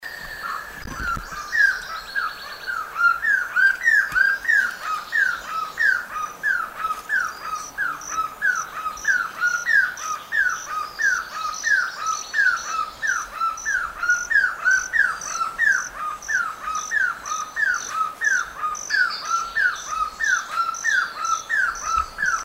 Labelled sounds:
Brown Mesite (Mesitornis unicolor)
- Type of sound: song
- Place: Chez Arol, Masoala NP, Madagascar
- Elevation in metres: 200
- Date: 2013-12-07 09:00